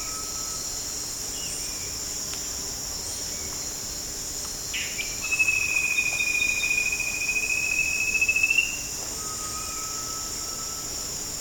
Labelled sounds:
Rufous-capped Antthrush (Formicarius colma)